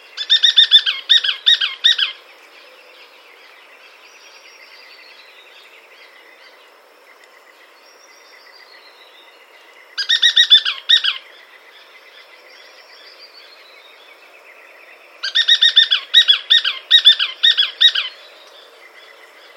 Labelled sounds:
White-whiskered Spinetail (Synallaxis candei)
- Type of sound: song